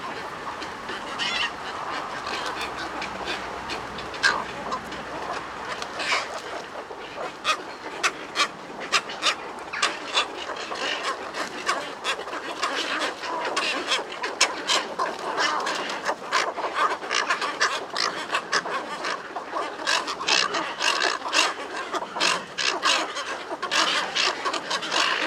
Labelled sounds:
Western Cattle Egret (Bubulcus ibis)